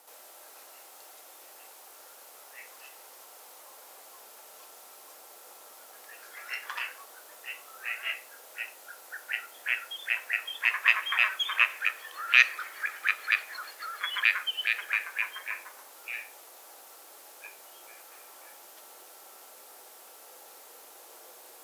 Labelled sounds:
Gadwall (Mareca strepera)
- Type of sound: nocturnal flight call
- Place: Ida Gerhard, Netherlands
- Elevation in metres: 10
- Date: 2020-03-26 03:06